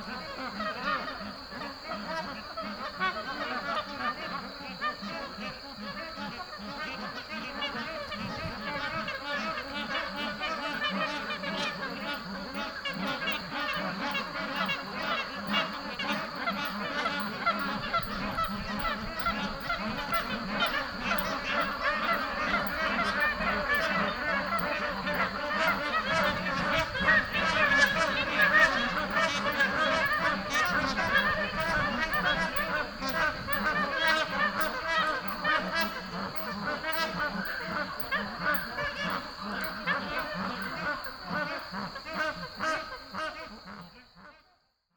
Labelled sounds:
Magpie Goose (Anseranas semipalmata)
- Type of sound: call